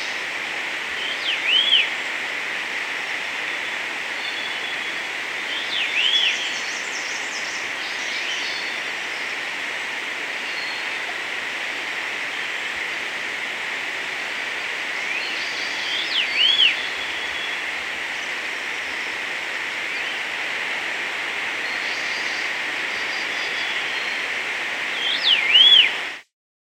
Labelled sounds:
Scaly Laughingthrush (Trochalopteron subunicolor)
- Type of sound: song